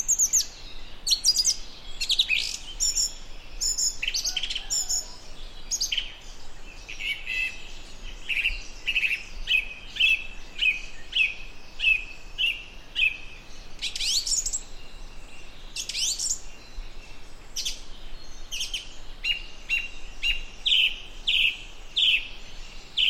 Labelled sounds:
Song Thrush (Turdus philomelos)
- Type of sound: song